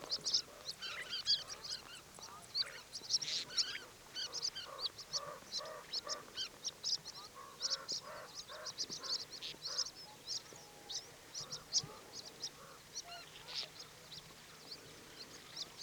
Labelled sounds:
Pere David's Snowfinch (Pyrgilauda davidiana)
- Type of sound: flight call
- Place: Tudevtei, Zavkhan, Mongolia
- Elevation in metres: 1700
- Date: 2022-09-07 08:00